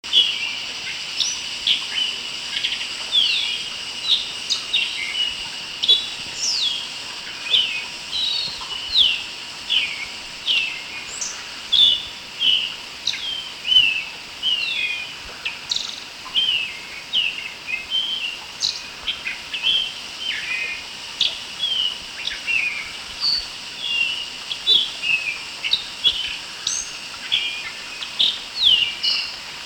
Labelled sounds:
Everett's Thrush (Zoothera everetti)
- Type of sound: song
- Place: Ranau District (near Ranau), Bahagian Pantai Barat, Sabah, Malaysia
- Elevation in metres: 1800
- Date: 2001-02-28 16:20